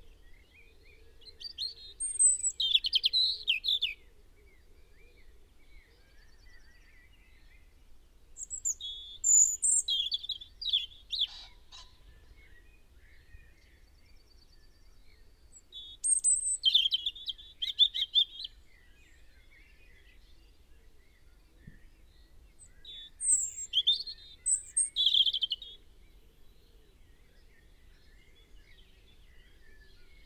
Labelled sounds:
European Robin (Erithacus rubecula)
- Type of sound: song